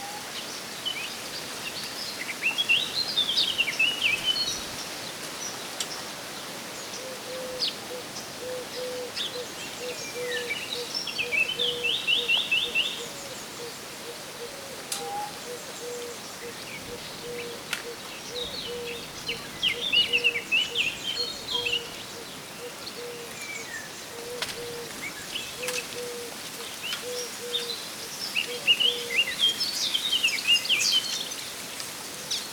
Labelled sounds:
Eurasian Blackcap (Sylvia atricapilla)
- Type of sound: song